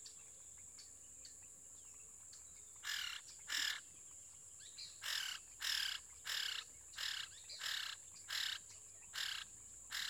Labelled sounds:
Black-capped Donacobius (Donacobius atricapilla)